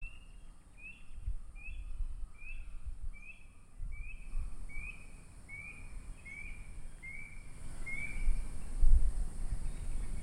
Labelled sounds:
Rusty-breasted Cuckoo (Cacomantis sepulcralis)
- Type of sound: song
- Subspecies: sepulcralis
- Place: Bedugul, Tabanan, Bali, Indonesia
- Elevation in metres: 1400
- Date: 2016-09-20 10:00
- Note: Singing in a tree in the planted forest of the botanic garden